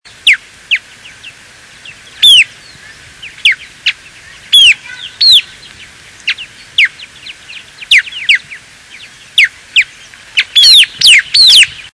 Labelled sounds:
Bolivian Blackbird (Oreopsar bolivianus)
- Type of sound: call, song
- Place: Sacaba, Germán Jordán, Departamento de Cochabamba, Bolivia
- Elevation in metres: 2800
- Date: 2000-09-24 10:00
- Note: Songs, calls, from a small group of perched birds. Near a farm